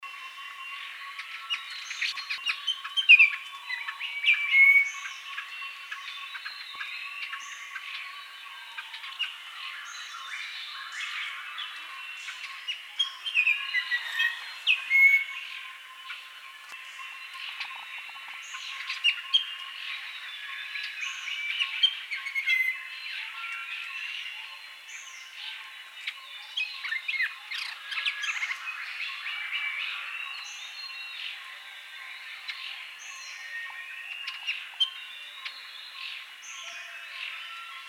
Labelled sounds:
Mountain Illadopsis (Illadopsis pyrrhoptera)
- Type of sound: song
- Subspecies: pyrrhoptera
- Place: N of road, east of Rondo Resort, Kakamega Forest, Kenya
- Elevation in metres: 1600
- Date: 2018-11-24 06:41